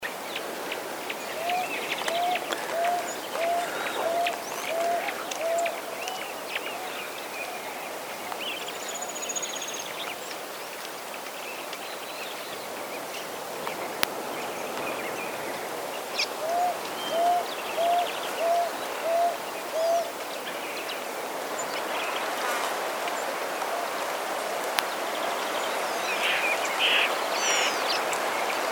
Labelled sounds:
Picui Ground Dove (Columbina picui)
- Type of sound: song
- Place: Lagoa Grande, Pernambuco State, Brazil
- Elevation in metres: 400
- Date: 2001-11-17 07:15
- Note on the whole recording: degraded caatinga